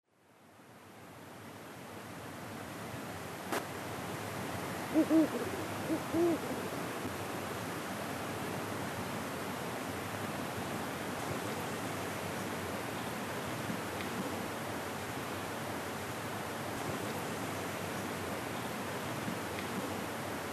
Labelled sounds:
Lesser Horned Owl (Bubo magellanicus)
- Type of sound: song
- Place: PN La Campana, Chile
- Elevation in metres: 390
- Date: 2007-09-29 00:00
- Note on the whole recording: Playback used, but bird appeared with similar pattern beforehand